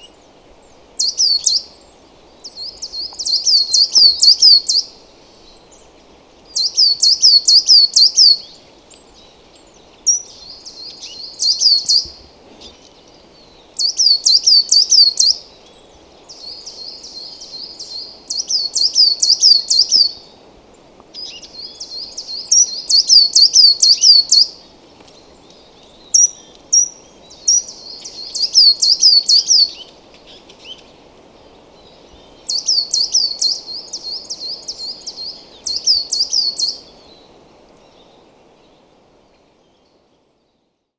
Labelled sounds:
Coal Tit (Periparus ater)
- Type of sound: song